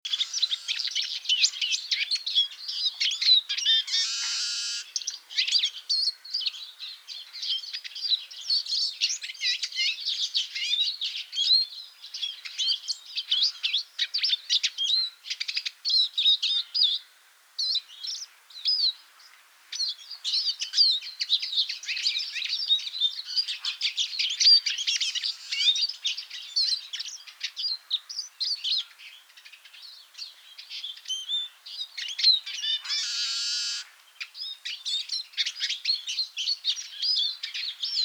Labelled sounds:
Eurasian Siskin (Spinus spinus)
- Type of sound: call, group song, single song, social call, song
- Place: Hofstetten (Leitenberg), Landsberg am Lech, Oberbayern, Bayern, Germany
- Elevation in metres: 700
- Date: 2019-01-19 11:25
- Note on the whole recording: Since 10 days a group of Siskins (about 30) are present at the edge of the village in a little field wood and the garden across, where birds are feeded. A lot of snow has fallen. When the weather is bright, they are singing a lot